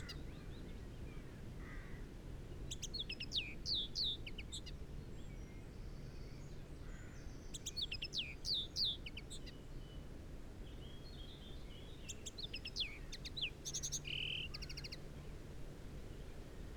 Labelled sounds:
Common Linnet (Linaria cannabina)
- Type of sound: song